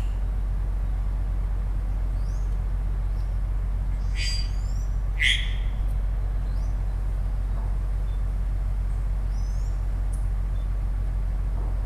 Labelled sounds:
Three-wattled Bellbird (Procnias tricarunculatus)
- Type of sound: song